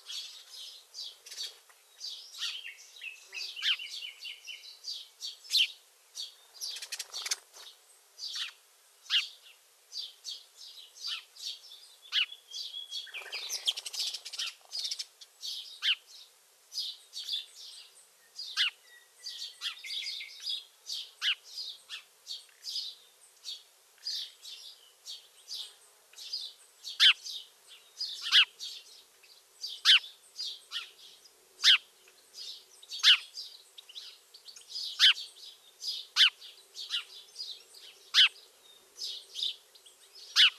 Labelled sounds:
House Sparrow (Passer domesticus)